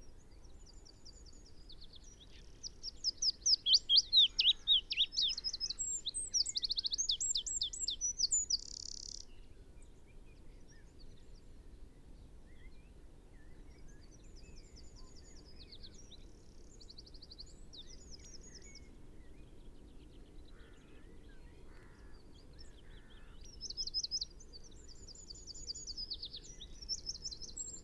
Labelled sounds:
Willow Warbler (Phylloscopus trochilus)
- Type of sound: song